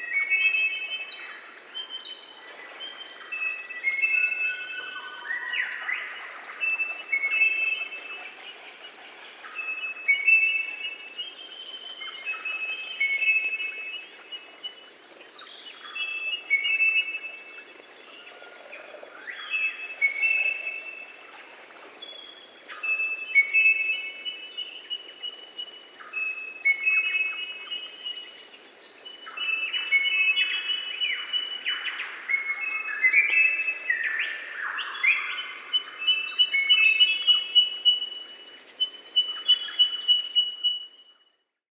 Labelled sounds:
Crimson Rosella (Platycercus elegans)
- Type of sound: song